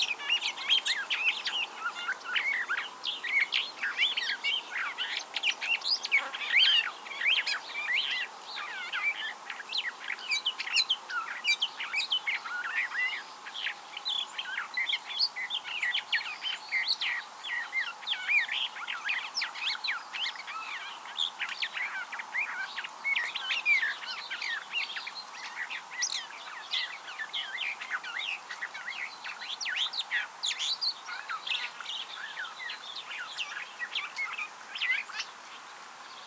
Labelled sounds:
Bendire's Thrasher (Toxostoma bendirei)
- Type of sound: song